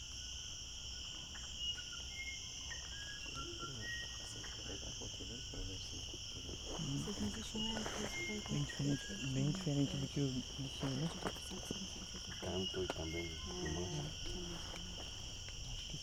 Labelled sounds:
Musician Wren (Cyphorhinus arada)
- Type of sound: song